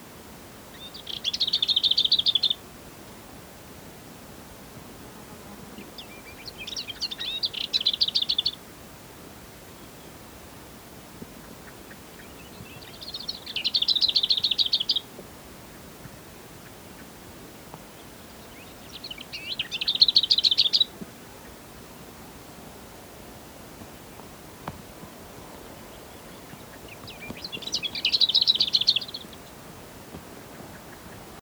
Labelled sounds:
Lesser Whitethroat (Curruca curruca)
- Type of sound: song